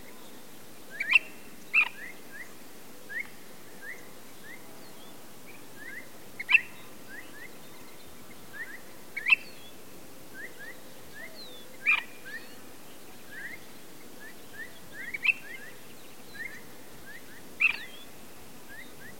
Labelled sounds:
Ash-throated Flycatcher (Myiarchus cinerascens)
- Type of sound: call